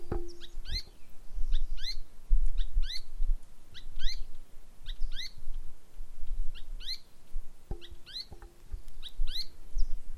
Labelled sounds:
Azara's Spinetail (Synallaxis azarae)
- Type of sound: call
- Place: Yarumal, Antioquia, Colombia
- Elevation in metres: 2700
- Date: 2016-04-16 07:30
- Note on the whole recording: a pair was foraging on the ground inside andean montane scrub. recording distance was 10 meters